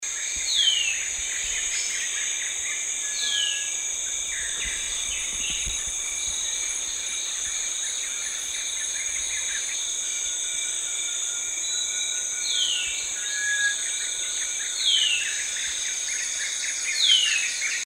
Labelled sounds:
Slender-billed Greenbul (Stelgidillas gracilirostris)
- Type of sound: song
- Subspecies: gracilirostris
- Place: Korup National Park, Cameroon
- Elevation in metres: 100
- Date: 2012-03-29
- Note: singing from the canopy